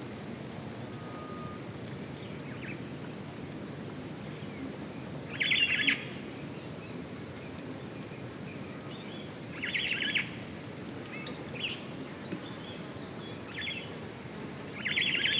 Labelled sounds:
Cape Starling (Lamprotornis nitens)
- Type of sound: call